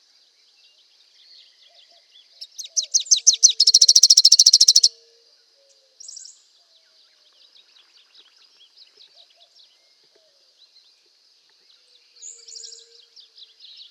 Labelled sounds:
Rufous-capped Warbler (Basileuterus rufifrons)
- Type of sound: song